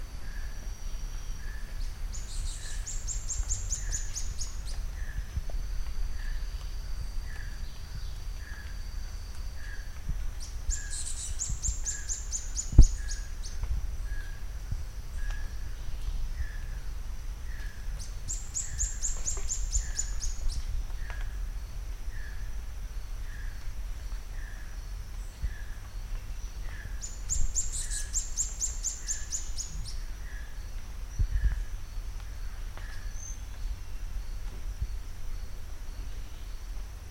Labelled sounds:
Streaked Xenops (Xenops rutilans)
- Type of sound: call, song
- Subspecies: guayae
- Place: Buenaventura Reserve, El Oro, Ecuador
- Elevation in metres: 1200
- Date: 2012-08-05 10:05
- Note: not seen